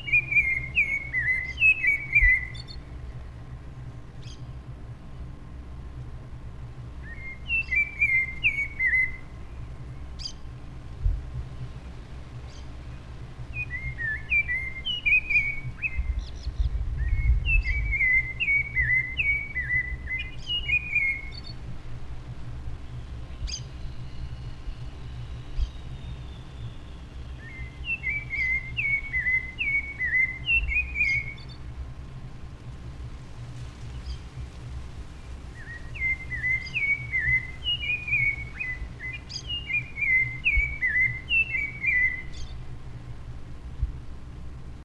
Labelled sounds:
Rufous-bellied Thrush (Turdus rufiventris)
- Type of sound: song